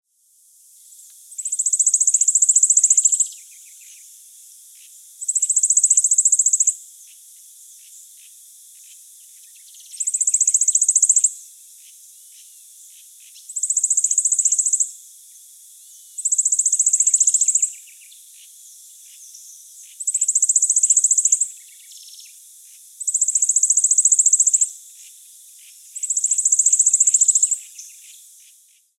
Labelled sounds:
Fawn-breasted Tanager (Pipraeidea melanonota)
- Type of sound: song
- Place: PN Iguazu, Sendero Macuco, Misiones, Argentina
- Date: 1998-07-16